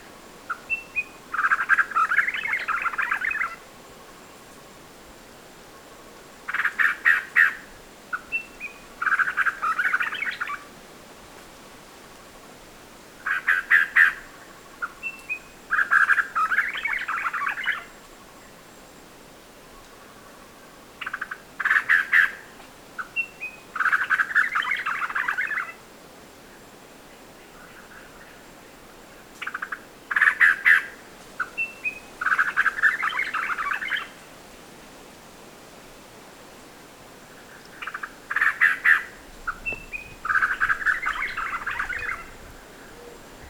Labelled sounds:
Little Greenbul (Eurillas virens)
- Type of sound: song
- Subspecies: zanzibarica
- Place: Unguja Ukuu (western part of Jozani NP_rarely visited_includes birds from just outside the forest), Tanzania
- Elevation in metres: 35
- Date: 2021-02-02 15:27